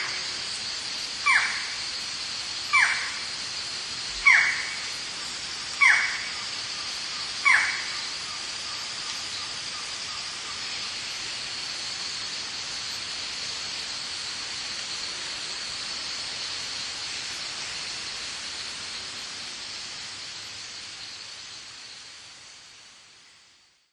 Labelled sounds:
Barred Forest Falcon (Micrastur ruficollis)
- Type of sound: call